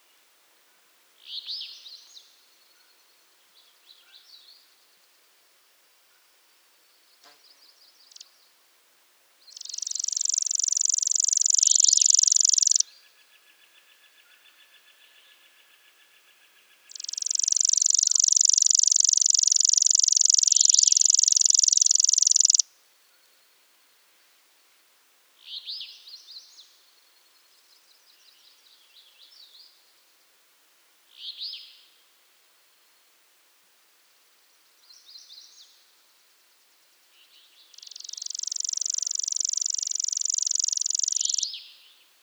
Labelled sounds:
Chipping Sparrow (Spizella passerina)
- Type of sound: song